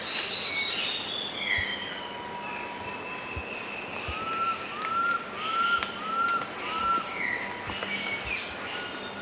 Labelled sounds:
White-throated Tinamou (Tinamus guttatus)
- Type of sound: song
- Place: Carajás, Aguas Claras area, Pará, Brazil
- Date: 2005-01-11 09:45
- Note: ID certainty 100%. (Archiv. tape 352 side A track 2 seq. A)